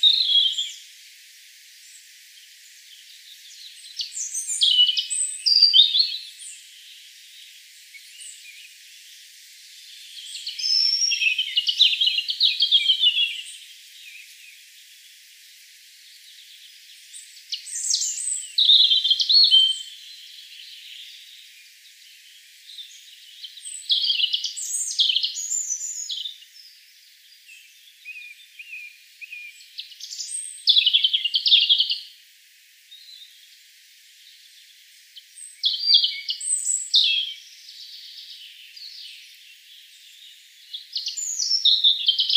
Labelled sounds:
European Robin (Erithacus rubecula)
- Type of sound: song